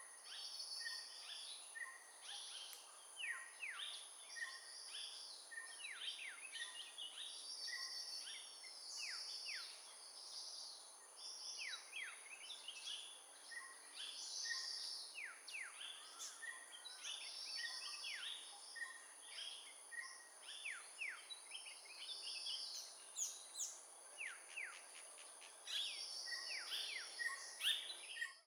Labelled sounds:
Black-winged Flycatcher-shrike (Hemipus hirundinaceus)
- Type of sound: song